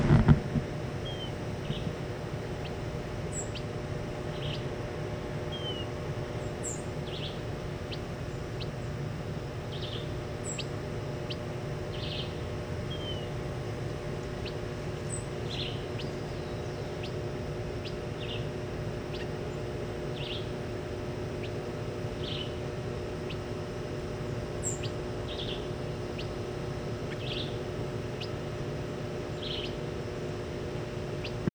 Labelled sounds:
Blue-naped Chlorophonia (Chlorophonia cyanea)
- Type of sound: song
- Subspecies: cyanea
- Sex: male
- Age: adult
- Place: Jundiaí, São Paulo, Brazil
- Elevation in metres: 1300
- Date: 2024-01-02 10:30